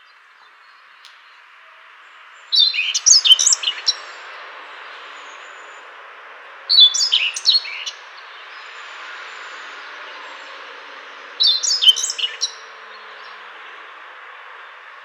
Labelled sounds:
Orange-billed Nightingale-Thrush (Catharus aurantiirostris)
- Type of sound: song